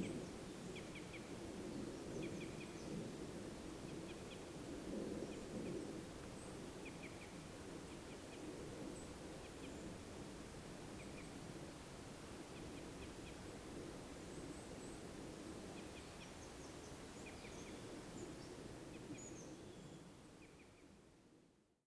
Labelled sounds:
Red Crossbill (Loxia curvirostra)
- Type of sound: call